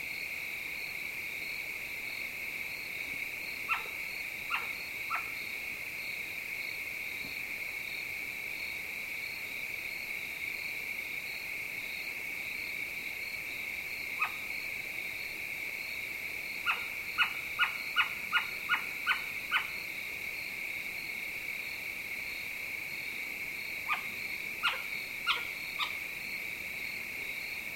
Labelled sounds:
Western Screech Owl (Megascops kennicottii)
- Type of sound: alarm call